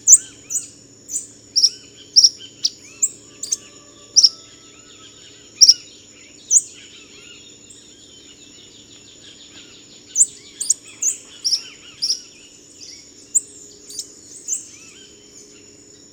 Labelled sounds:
Scaly-breasted Hummingbird (Phaeochroa cuvierii)
- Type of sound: song